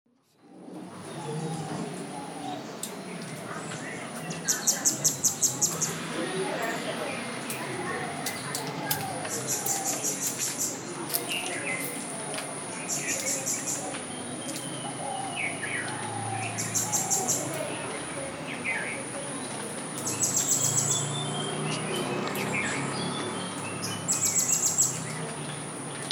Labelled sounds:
Sri Lanka Hanging Parrot (Loriculus beryllinus)
- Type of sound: call
- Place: Ratnapura, Ratnapura, Sabaragamuwa Province, Sri Lanka
- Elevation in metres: 50
- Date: 2021-05-26 17:00